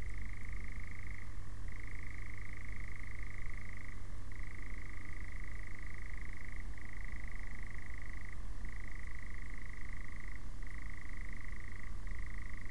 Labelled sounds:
European Nightjar (Caprimulgus europaeus)
- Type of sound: song